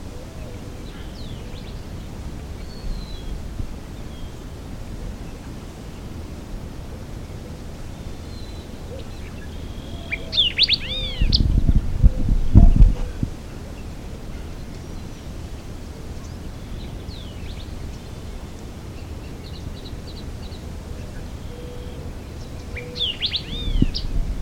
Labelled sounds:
White-eyed Vireo (Vireo griseus)
- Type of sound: song